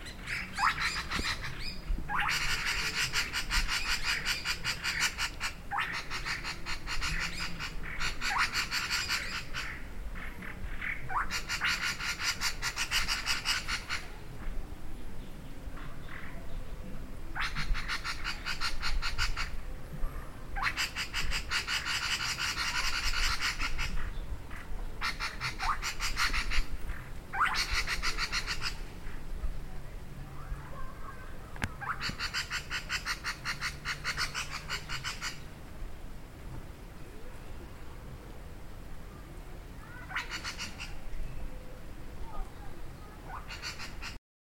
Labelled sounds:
Rusty-cheeked Scimitar Babbler (Pomatorhinus erythrogenys)